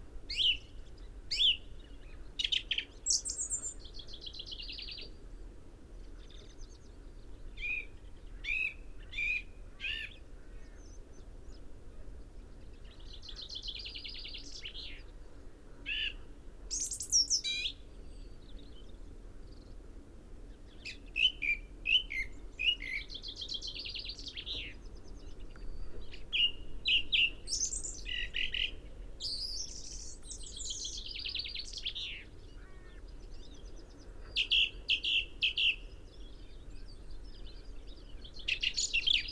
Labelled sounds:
Song Thrush (Turdus philomelos)
- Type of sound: song